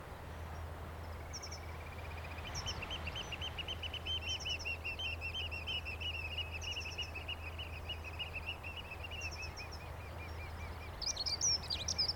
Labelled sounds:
Eurasian Oystercatcher (Haematopus ostralegus)
- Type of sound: call
- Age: adult
- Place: Fouesnant, Finistère, Bretagne, France
- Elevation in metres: 0
- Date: 2022-02-23 09:14